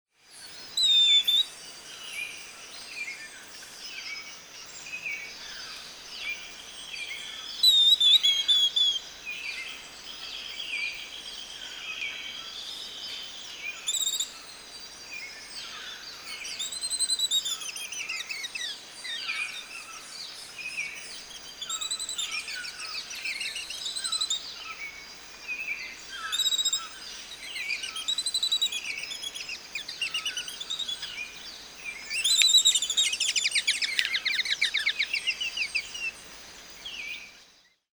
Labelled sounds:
Cinnamon Becard (Pachyramphus cinnamomeus)
- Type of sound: call
- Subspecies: cinnamomeus
- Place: Rio Silanche, Pedro Vicente Maldonado, Pichincha, Ecuador
- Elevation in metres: 400
- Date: 2012-01-20 8:30
- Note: Natural vocalization. From a pair of birds constructing a nest in a cecropia next to the tower